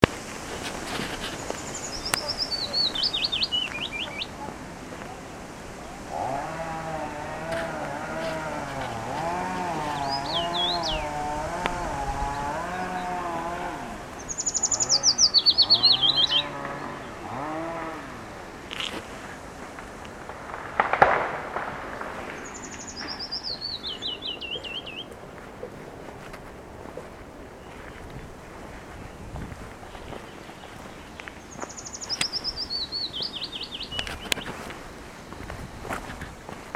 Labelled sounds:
Willow Warbler (Phylloscopus trochilus)
- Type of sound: song
- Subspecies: acredula
- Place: Viktoriya, gorod Cheboksary, Chuvashia, Russian Federation
- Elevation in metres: 120
- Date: 2018-05-18 08:00